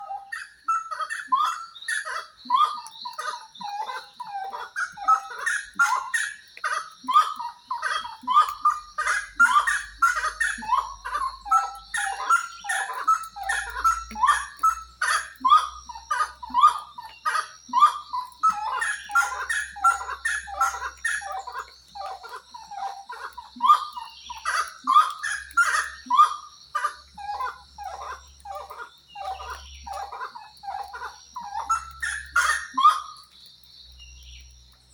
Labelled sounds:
Grey-cowled Wood Rail (Aramides cajaneus)
- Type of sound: song
- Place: El Valle de Antón, Coclé Province, Panama
- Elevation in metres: 600
- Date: 2022-05-31 07:05